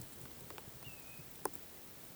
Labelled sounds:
European Golden Plover (Pluvialis apricaria)
- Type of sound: flight call, nocturnal flight call
- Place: Site de suivi de la migration des rapaces du défilé de l'Écluse (near Chevrier), Haute-Savoie, Auvergne-Rhône-Alpes, France
- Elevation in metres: 420
- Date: 2019-09-25 03:00
- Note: Recorded with an Audiomoth